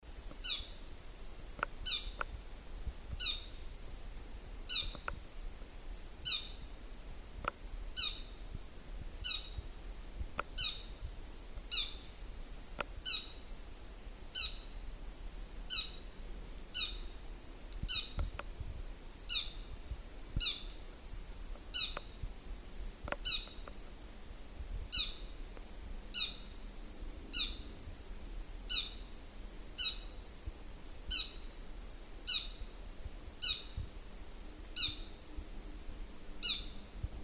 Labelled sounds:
Saffron-crested Tyrant-Manakin (Neopelma chrysocephalum)
- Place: Mitu. Vaupes, Colombia
- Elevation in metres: 200
- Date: 2009-10-15 15:05